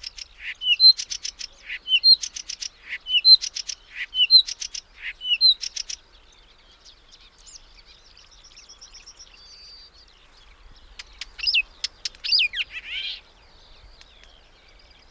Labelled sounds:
Blyth's Reed Warbler (Acrocephalus dumetorum)
- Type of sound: song